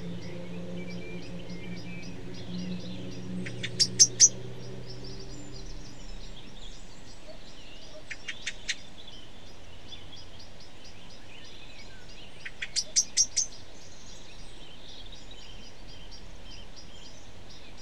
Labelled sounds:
Song Thrush (Turdus philomelos)
- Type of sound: call